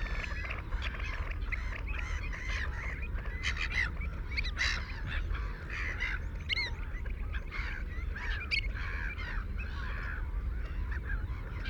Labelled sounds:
Pied Avocet (Recurvirostra avosetta)